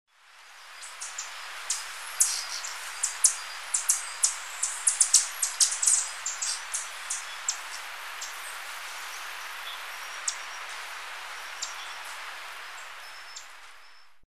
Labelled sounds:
Rufous-throated Tanager (Ixothraupis rufigula)
- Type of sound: call
- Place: Pichincha: Mindo area, Ecuador
- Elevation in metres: 1400
- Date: 1997-08-15
- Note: Moore et al. 2013: Bird Sounds of Ecuador DVD Family group